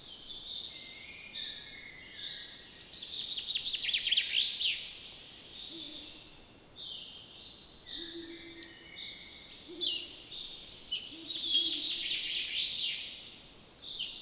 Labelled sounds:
Collared Flycatcher (Ficedula albicollis)